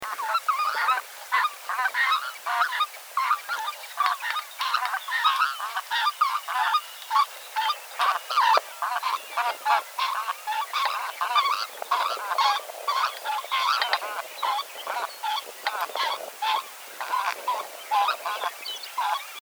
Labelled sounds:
Greater White-fronted Goose (Anser albifrons)
- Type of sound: flight call
- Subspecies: gambelli
- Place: Gaswell Road, Barrow, North Slope Borough, Alaska, United States
- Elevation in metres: 0
- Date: 2015-06-12 11:06